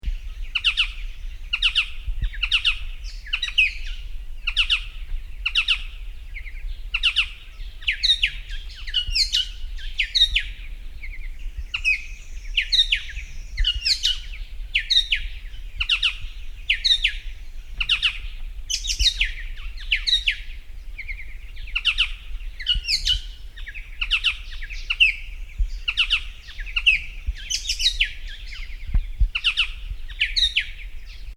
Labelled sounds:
White-cheeked Honeyeater (Phylidonyris niger)
- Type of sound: song
- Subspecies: niger
- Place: Mogo Creek, Yengo National Park, New South Wales, Australia
- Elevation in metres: 240
- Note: 'Dawn' song